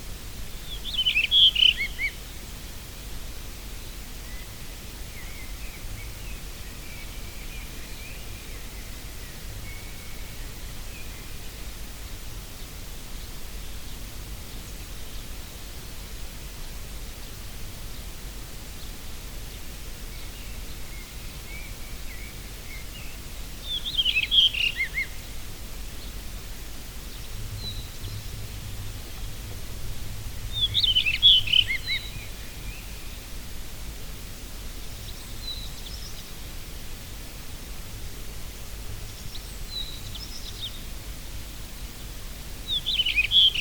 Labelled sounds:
Blue Rock Thrush (Monticola solitarius)
- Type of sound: song